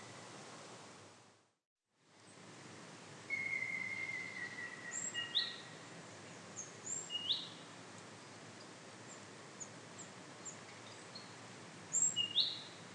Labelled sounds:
Grey-headed Woodpecker (Picus canus)
- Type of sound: song